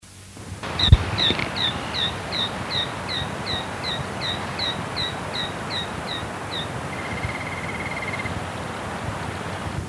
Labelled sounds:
Ancash Tapaculo (Scytalopus affinis)
- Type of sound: song
- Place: Ancash: Quebrada Pucavado, e-slope Cordillera Blanca, Peru
- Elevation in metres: 4100
- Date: 1987-02-16
- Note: Date 15-18 Feb. Gynoxys woodland with some Polylepis weberbaueri